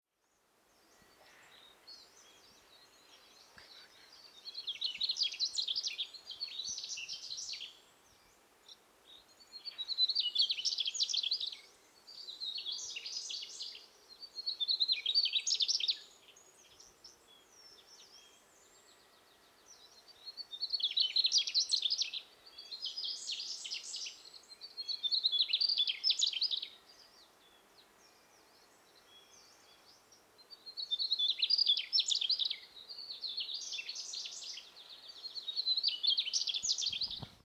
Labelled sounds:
Mugimaki Flycatcher (Ficedula mugimaki)
- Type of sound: duet, song, duet by two males sitting close to each other
- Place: Muchinka, Russian Federation
- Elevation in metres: 130
- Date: 2016-05-18 10:00